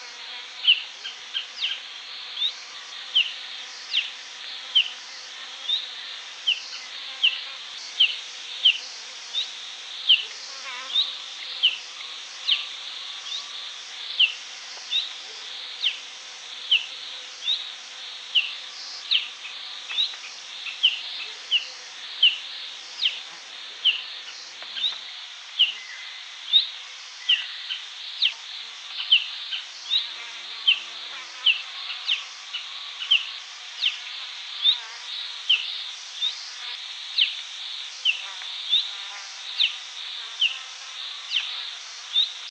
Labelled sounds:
Red-capped Cardinal (Paroaria gularis)
- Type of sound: dawn song